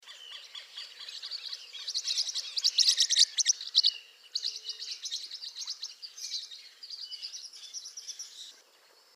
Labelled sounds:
Cobalt-rumped Parrotlet (Forpus xanthopterygius)
- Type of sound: call
- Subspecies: flavescens
- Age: adult
- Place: Barba Azul Nature Reserve, Beni, Bolivia
- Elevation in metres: 150
- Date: 2021-11-15 15:26
- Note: small flock flying over